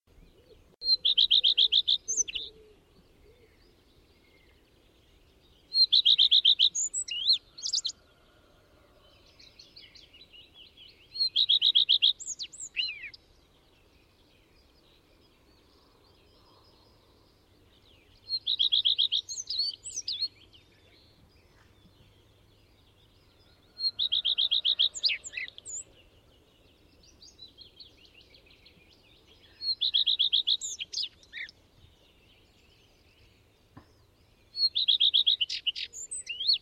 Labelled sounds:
Common Redstart (Phoenicurus phoenicurus)
- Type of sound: song
- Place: Dedova - Humperky, Czech-Moravian Highland, Czech Republic
- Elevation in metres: 600
- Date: 2010-04-24 06:50